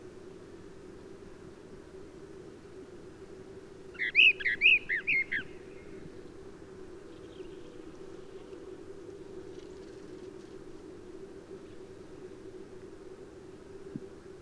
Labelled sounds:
Western Orphean Warbler (Curruca hortensis)
- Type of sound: song